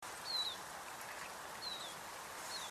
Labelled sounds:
Eurasian Siskin (Spinus spinus)
- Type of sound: call
- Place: Neuenheimer Feld, Rhein-Neckar-Kreis (near Heidelberg), Karlsruhe, Baden-Württemberg, Germany
- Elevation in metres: 110
- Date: 2018-12-31 10:36